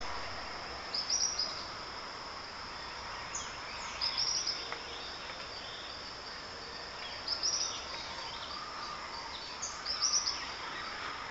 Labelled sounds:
Tropical Kingbird (Tyrannus melancholicus)
- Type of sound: call
- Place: La Soledad Tunnel, 20 km NW Barinitas, Barinas, Venezuela
- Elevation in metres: 1700
- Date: 2011-03-02